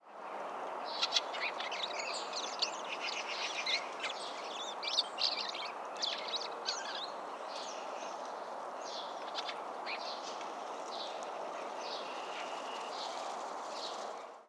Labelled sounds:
Fieldfare (Turdus pilaris)
- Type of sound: song
- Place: Umeå stad, Västerbottens län, Sweden
- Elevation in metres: 10
- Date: 2018-11-17 07:00